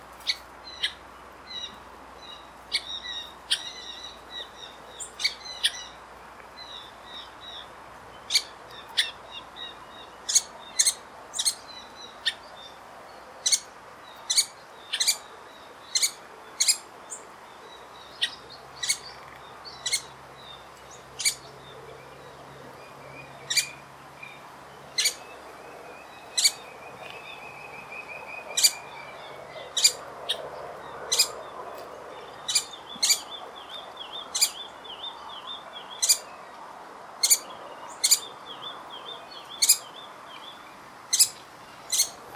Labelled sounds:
Little Woodpecker (Veniliornis passerinus)
- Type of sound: call
- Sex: female, male
- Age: adult
- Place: Parque Estadual Altamiro de Moura Pacheco, Goianápolis, Goiás, Brazil
- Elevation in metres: 800
- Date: 2022-08-13 9:58